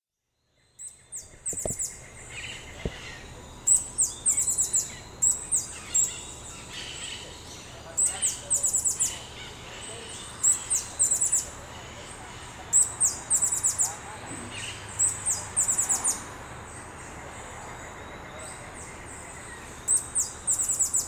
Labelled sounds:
Blue-throated Sapphire (Chlorestes eliciae)
- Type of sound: call
- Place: Hacienda Baru, Dominical, Costa Rica
- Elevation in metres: 10
- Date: 2015-07-31 06:00
- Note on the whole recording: Singing at lek. Several birds on a few large trees on edge of rank pasture. Birds singing from isolated snags about 12' above ground. Lekking birds present previous day as well